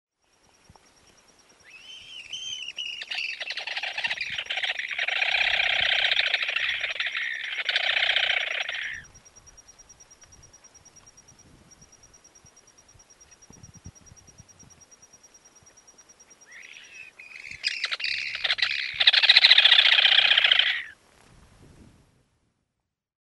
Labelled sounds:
Galapagos Crake (Laterallus spilonota)
- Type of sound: song
- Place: Media Luna, Santa Cruz, Galapagos, Ecuador
- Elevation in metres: 545
- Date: 2008-07-26 12:15